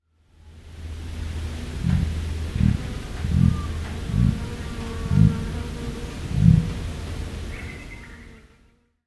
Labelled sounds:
Emu (Dromaius novaehollandiae)
- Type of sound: call
- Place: The Pilliga, New South Wales, Australia
- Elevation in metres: 320
- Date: 2015-03-30 07:00
- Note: Grunts